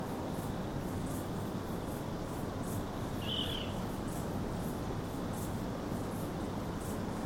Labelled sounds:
Water Rail (Rallus aquaticus)
- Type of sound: nocturnal flight call
- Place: Mouroux, Seine-et-Marne, Île-de-France, France
- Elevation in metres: 140
- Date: 2022-09-06 02:30